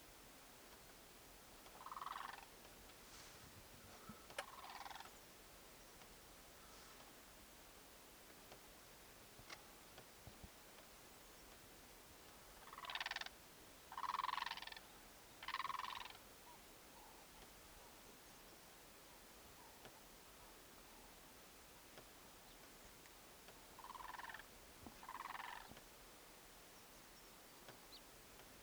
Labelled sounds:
Blue Crane (Grus paradisea)
- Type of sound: call